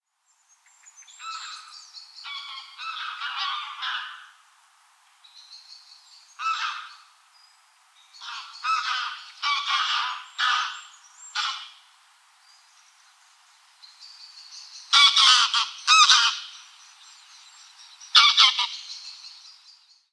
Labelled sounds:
Greylag Goose (Anser anser)
- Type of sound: flight call
- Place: Riesewohld, Dithmarschen, Schleswig-Holstein, Germany
- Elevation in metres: 30
- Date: 2008-02-08
- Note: a flock flying over the forest. Sound was trapped